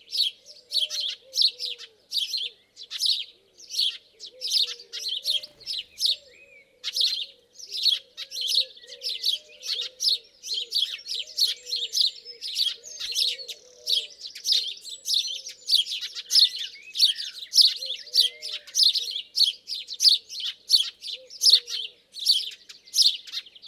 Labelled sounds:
House Sparrow (Passer domesticus)
- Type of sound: call